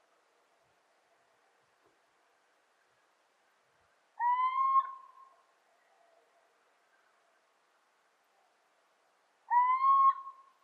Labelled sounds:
Little Owl (Athene noctua)
- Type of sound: flight call